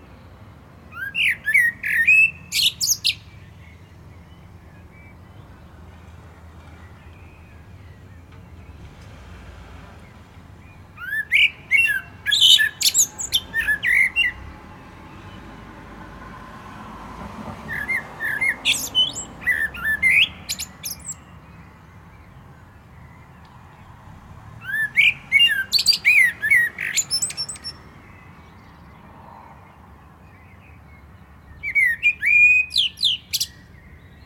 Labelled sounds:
Common Blackbird (Turdus merula)
- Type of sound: song